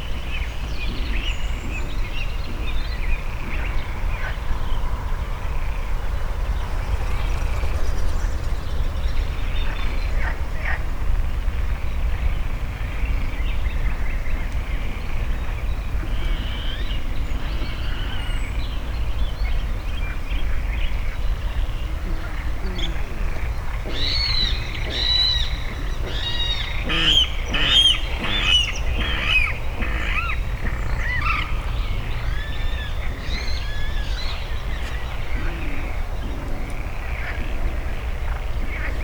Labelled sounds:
Water Rail (Rallus aquaticus)
- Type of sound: call